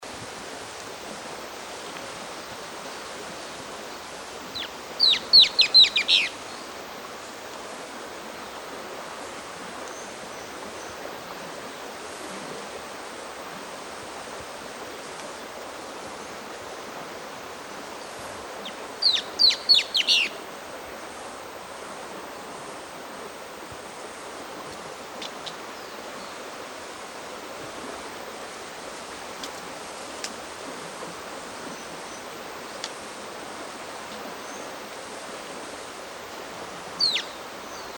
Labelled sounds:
Social Flycatcher (Myiozetetes similis)
- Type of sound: call
- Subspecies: texensis
- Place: Cockscomb Basin Jaguar Preserve, Dangriga Prov., Belize
- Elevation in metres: 70
- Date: 1994-03-14
- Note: Natural chatter calls from single bird